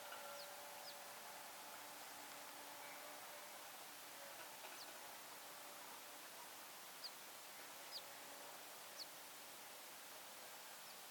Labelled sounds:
Ortolan Bunting (Emberiza hortulana)
- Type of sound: flight call
- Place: De Zoom - Kalmthoutse Heide (near Kalmthout), Antwerpen, Vlaanderen, Belgium
- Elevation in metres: 30
- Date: 2019-08-21 00:00
- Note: Ortolan bunting migrating with a flock of yellow wagtails